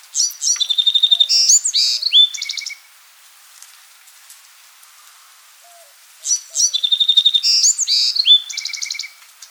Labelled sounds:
Bewick's Wren (Thryomanes bewickii)
- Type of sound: song
- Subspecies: cryptus
- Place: South Llano River State Park, Junction, Kimble, Texas, United States
- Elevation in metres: 550
- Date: 2011-03-15 18:30
- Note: high pass filtering below 500Hz to remove background noise